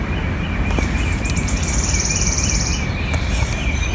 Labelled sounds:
Wood Warbler (Phylloscopus sibilatrix)
- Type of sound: song
- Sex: male
- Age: adult
- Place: Great Britain (near Fareham), Hampshire, England, United Kingdom
- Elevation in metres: 0
- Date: 2016-05-02 12:30